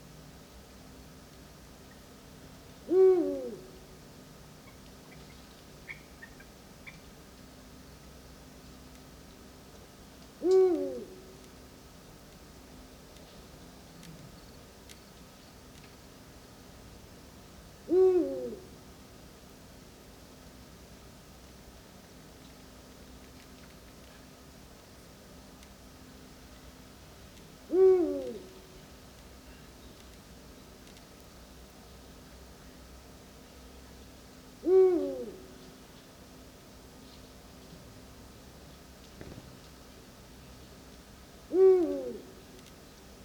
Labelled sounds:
Eurasian Eagle-Owl (Bubo bubo)
- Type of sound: song